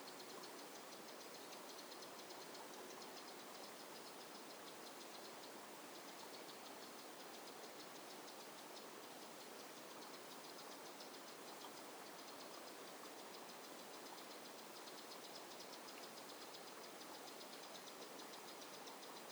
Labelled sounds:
Eurasian Wren (Troglodytes troglodytes)
- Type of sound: call